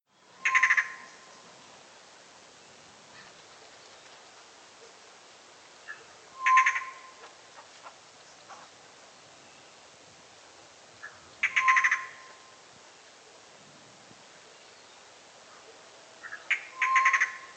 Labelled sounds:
Swamp Boubou (Laniarius bicolor)
- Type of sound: song
- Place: Nambwa Campsite / Island, Zambezi Region, Namibia
- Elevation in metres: 950
- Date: 1999-12-10 07:45
- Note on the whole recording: This recording includes a duet sequence uttered by a pair of Swamp Boubous, present in riverine thicket among tall riverine forest trees (same birds as XC460844). The duet begins with one bird uttering a rapid series of staccato notes, which are answered by a slightly lower-pitched, whistled call of the second bird, which overlaps with the ongoing staccato notes of the first bird. Original recording analogue; converted to digital. Recording modified slightly, using high pass and low pass filtering, as well as slight amplification